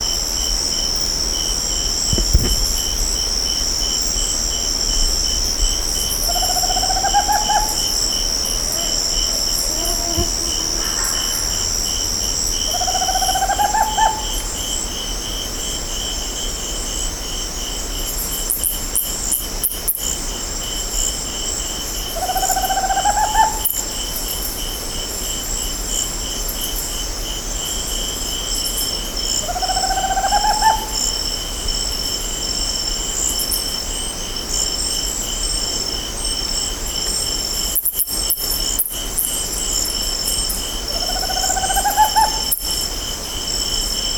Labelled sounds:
Tropical Screech Owl (Megascops choliba)
- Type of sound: song
- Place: Pilcomayo, Formosa, Argentina
- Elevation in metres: 80
- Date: 2018-04-16 20:00